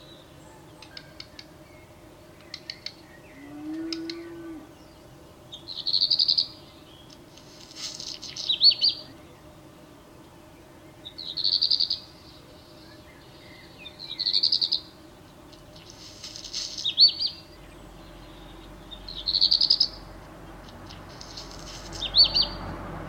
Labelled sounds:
Black Redstart (Phoenicurus ochruros)
- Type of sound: nocturnal flight call, song
- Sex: male
- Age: adult
- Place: Coudray, Mayenne, Pays de la Loire, France
- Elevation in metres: 70
- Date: 2021-07-12 06:00